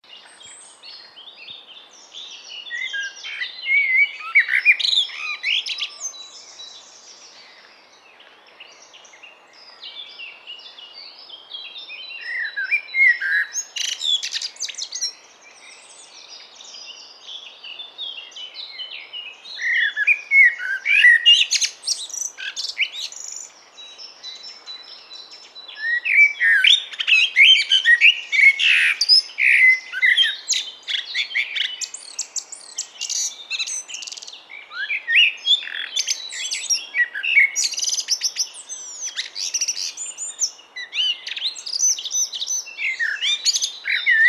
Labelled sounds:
Common Blackbird (Turdus merula)
- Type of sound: song
- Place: Berlin, Spandau, Tiefenwerder Wiesen, Germany
- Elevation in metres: 30
- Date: 2022-04-29 10:26